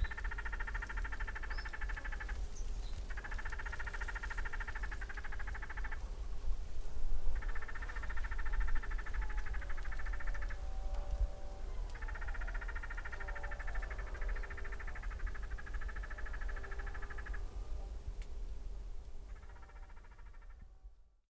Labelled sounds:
Dusky Spinetail (Synallaxis moesta)
- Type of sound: song